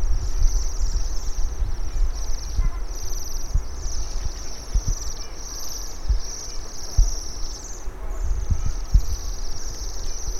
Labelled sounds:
Bohemian Waxwing (Bombycilla garrulus)